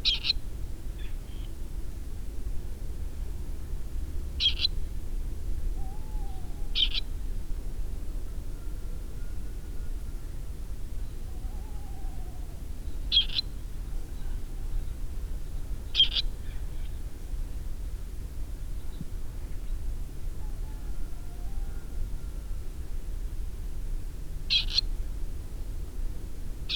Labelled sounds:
Grey Partridge (Perdix perdix)
- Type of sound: call